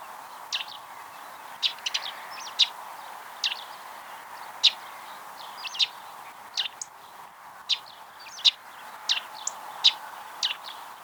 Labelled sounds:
Eurasian Tree Sparrow (Passer montanus)
- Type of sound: call, song
- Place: Rankweil, Feldkirch, Vorarlberg, Austria
- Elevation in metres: 420
- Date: 2021-03-07 08:20
- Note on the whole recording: three birds in a bush, from (0:35) they fly up in the sky and back to the bush again, calls like a Skylarke (Alauda arvensis) e.g. at (0:45), imitation?